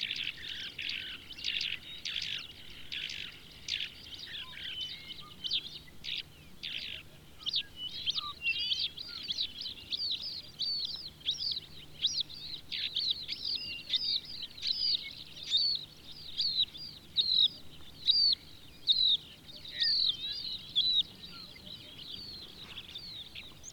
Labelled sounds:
Mediterranean Short-toed Lark (Alaudala rufescens)